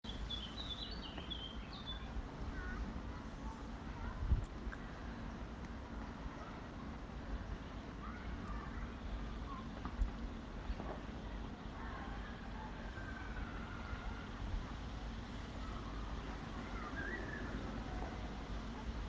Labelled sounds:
Eurasian Blackcap (Sylvia atricapilla)
- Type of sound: song
- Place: Leiden, Leiden, Zuid-Holland, Netherlands
- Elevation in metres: 0
- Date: 2019-06-15 12:30
- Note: Is it a blackcap?